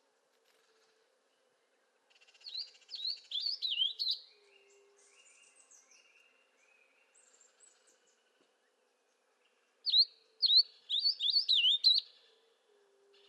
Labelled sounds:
Red-breasted Chat (Granatellus venustus)